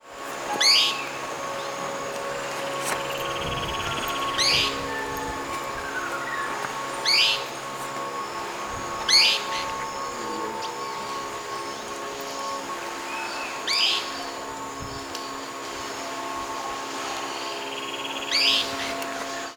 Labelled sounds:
Lesser Kiskadee (Philohydor lictor)
- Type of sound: call
- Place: Inírida, Inírida, Guainía, Colombia
- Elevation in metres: 84
- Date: 2019-01-21 07:30
- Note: creek bed, 2 or 3 calling and flying